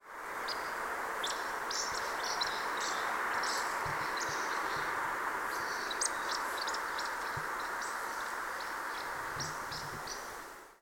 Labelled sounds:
Eurasian Woodcock (Scolopax rusticola)
- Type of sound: call
- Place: Kuvehult, Kinda Municipality, Östergötland County, Sweden
- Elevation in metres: 120
- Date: 2022-06-10 23:10